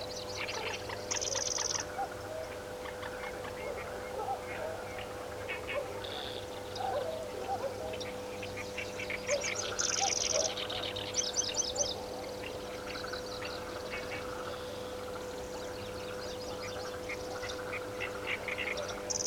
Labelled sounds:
Pallas's Grasshopper Warbler (Helopsaltes certhiola)
- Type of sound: song